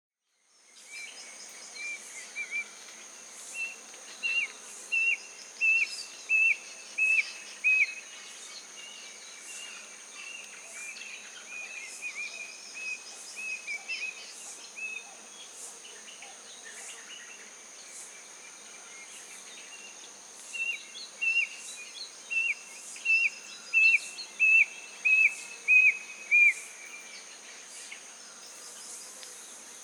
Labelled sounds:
Brush Cuckoo (Cacomantis variolosus)
- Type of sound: song
- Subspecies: variolosus
- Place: Julatten, Mareeba Shire, Queensland, Australia
- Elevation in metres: 460
- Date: 2020-01-16 08:30